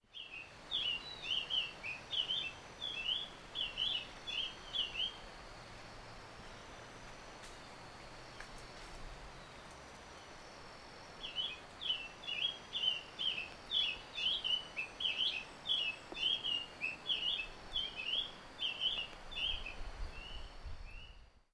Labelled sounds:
Flores Jungle Flycatcher (Cyornis oscillans)
- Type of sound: song
- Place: Danau Rana Mese, Flores, Indonesia
- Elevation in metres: 1200
- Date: 2017-07-15 08:30
- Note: The actual songster for this cut not seen whilst singing but one of this species, identified on plumage etc, seen very close by shortly afterwards and the song recorded fits well with the (very limited) material already on Xeno-canto